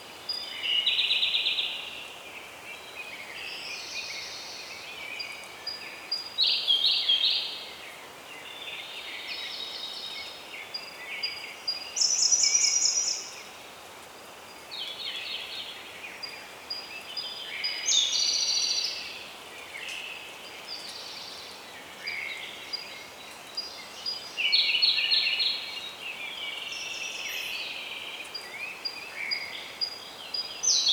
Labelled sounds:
Siberian Blue Robin (Larvivora cyane)